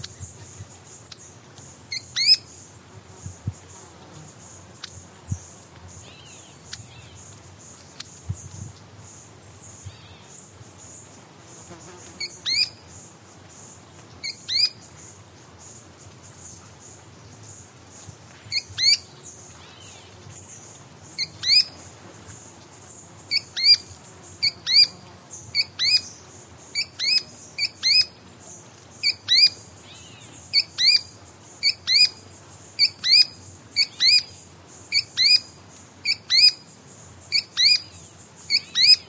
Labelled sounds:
Azara's Spinetail (Synallaxis azarae)
- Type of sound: song